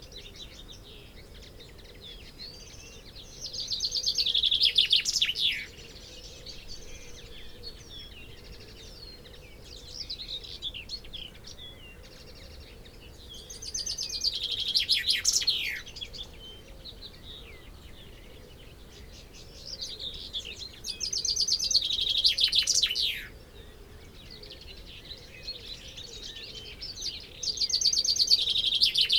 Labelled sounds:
Common Chaffinch (Fringilla coelebs)
- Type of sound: song